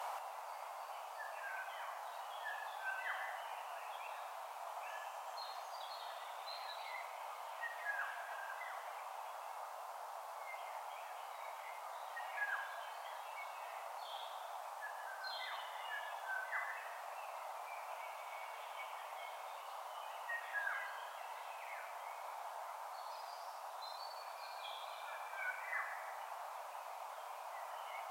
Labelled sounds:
Eurasian Golden Oriole (Oriolus oriolus)
- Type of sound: song
- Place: Augsburg, Hugenotten Weg -7brusta.nihol, Germany
- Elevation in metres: 500
- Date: 2016-07-04 06:00